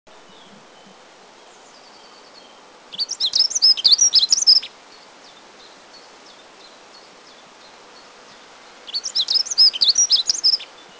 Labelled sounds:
Dunnock (Prunella modularis)
- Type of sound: song
- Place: Viersel, Antwerp, Flanders, Belgium
- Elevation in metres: 10
- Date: 2010-05-15 08:00